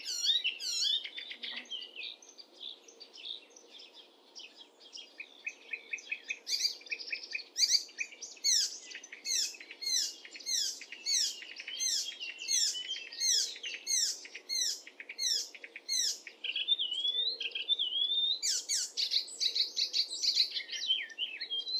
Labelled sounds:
Icterine Warbler (Hippolais icterina)
- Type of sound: song